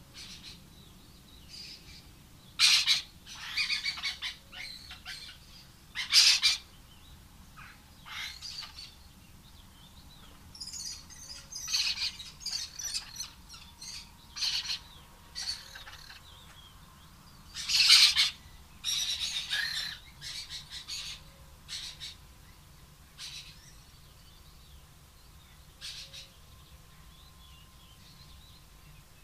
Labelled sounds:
Lesser Kestrel (Falco naumanni)